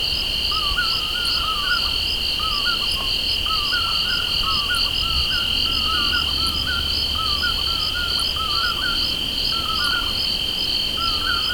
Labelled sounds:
Common Poorwill (Phalaenoptilus nuttallii)
- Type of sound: call
- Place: Windy Gap, San Gabriel Mountains, Los Angeles County, California, United States
- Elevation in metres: 1600
- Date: 2018-09-21 19:10
- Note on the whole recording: Recorded in a canyon with chaparral on the south-facing slope and forest on the north-facing slope. The poorwills were on the south-facing slope. The northern pygmy owl vocalized in response to playback; it was in trees on the north-facing slope. Its vocalizations are audible intermittently throughout the recording. Equipment: Sony PCM-M10 recorder and a Sennheiser ME67 microphone. Edits: trimmed and normalized to -3 dB